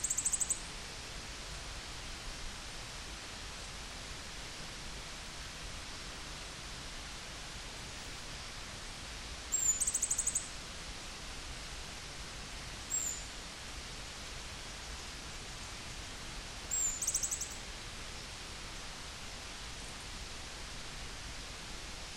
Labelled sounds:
Olive Finch (Arremon castaneiceps)
- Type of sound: song